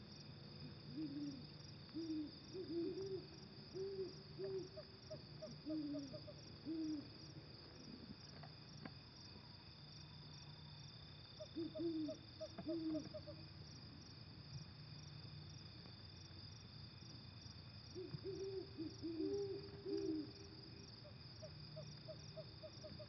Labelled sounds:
Western Screech Owl (Megascops kennicottii)
- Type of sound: song